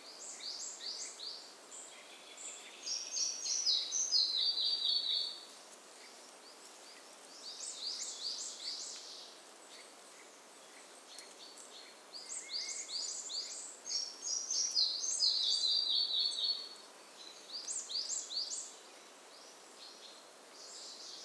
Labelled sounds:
Red-breasted Flycatcher (Ficedula parva)
- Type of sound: song